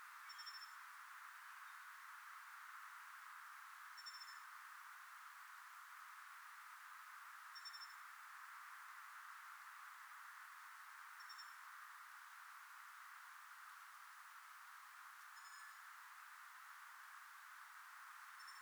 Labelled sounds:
Long-eared Owl (Asio otus)
- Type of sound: begging call